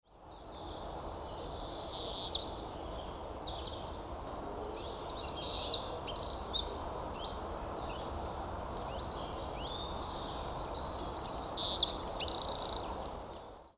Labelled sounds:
Eurasian Wren (Troglodytes troglodytes)
- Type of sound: song, subsong
- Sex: male
- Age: adult
- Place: Touza das Aceñas, O Carreirón, Arousa, Pontevedra, Galicia, Spain
- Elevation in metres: 0
- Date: 2023-02-04 12:00